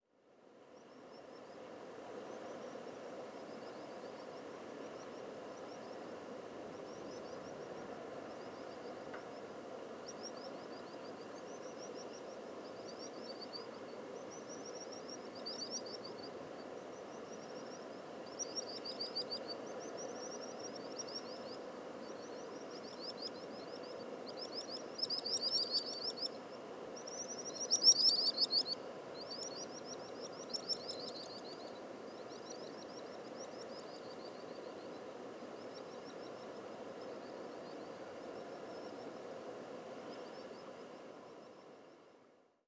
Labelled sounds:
Common Sandpiper (Actitis hypoleucos)
- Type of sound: nocturnal flight call
- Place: Landsort, Nynäshamn Municipality, Stockholms län, Sweden
- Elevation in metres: 10
- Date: 2023-07-14 01:30
- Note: Multiple birds migrating at night